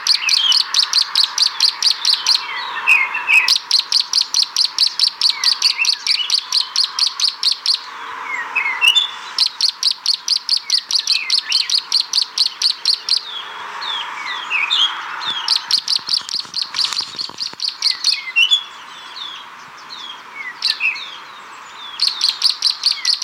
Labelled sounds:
Karoo Prinia (Prinia maculosa)
- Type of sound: song